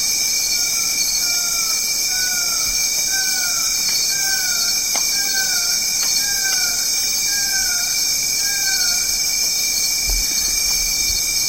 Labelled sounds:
Slaty-backed Forest Falcon (Micrastur mirandollei)
- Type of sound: song